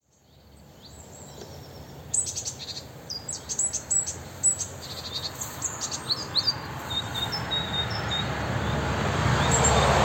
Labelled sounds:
Great Tit (Parus major)
- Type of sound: alarm call, song
- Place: Cuenca Alta del Manzanares (near Soto del Real), Madrid, Comunidad de Madrid, Spain
- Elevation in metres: 900
- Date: 2020-05-07 9:12